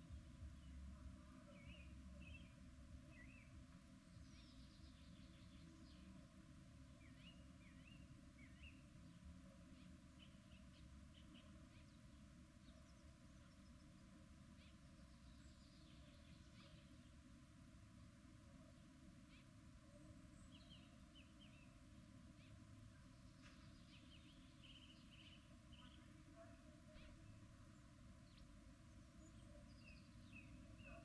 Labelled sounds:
Song Thrush (Turdus philomelos)
- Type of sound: song